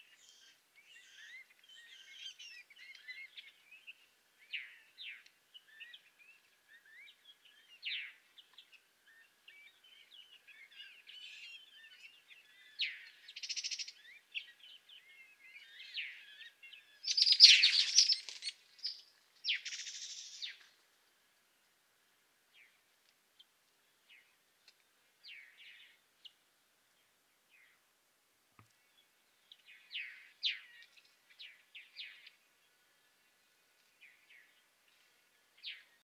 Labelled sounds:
Grey-headed Parrotbill (Psittiparus gularis)